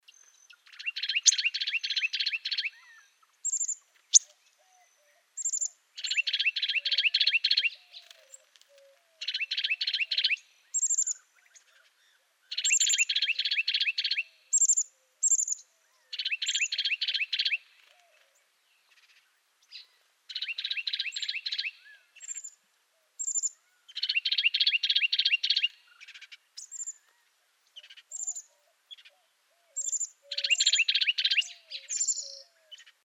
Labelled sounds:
Juniper Titmouse (Baeolophus ridgwayi)
- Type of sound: song
- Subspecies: ridgwayi
- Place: Silver Creek, Cave Creek Canyon, Cochise County, Arizona, United States
- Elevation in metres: 1500
- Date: 2015-05-04 08:25
- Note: singing from fairly high inside a tall juniper